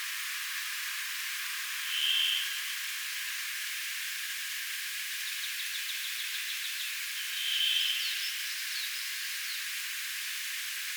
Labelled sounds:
Brambling (Fringilla montifringilla)
- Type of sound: call